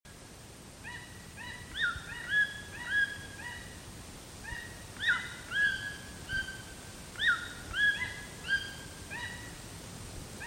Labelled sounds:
White-throated Toucan (Ramphastos tucanus)
- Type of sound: song
- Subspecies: tucanus
- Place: Rio Grande, Sierra de Imataca, Bolívar, Venezuela
- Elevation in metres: 290
- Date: 1984-04-06 17:40